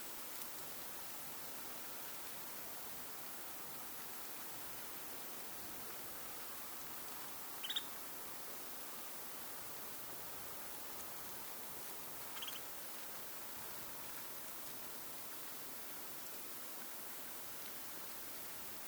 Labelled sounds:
Snow Bunting (Plectrophenax nivalis)